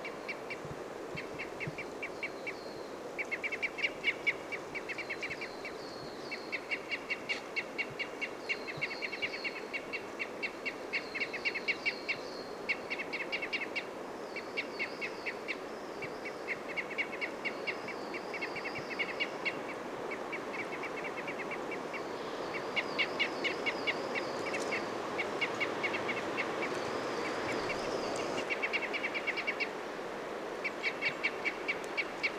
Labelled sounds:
Red Crossbill (Loxia curvirostra)